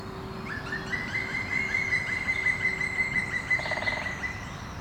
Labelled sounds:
Black Woodpecker (Dryocopus martius)
- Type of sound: call
- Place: Dahme-Spreewald (near Berlin), Berlin, Germany
- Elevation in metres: 50
- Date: 2018-04-17 09:09